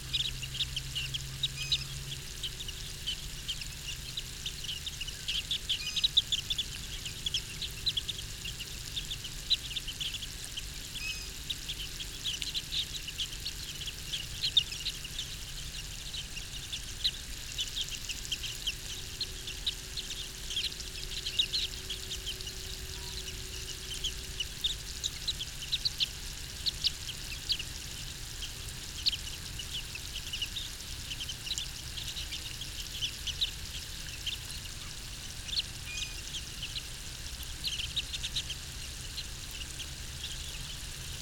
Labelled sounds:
Western Sandpiper (Calidris mauri)
- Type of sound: call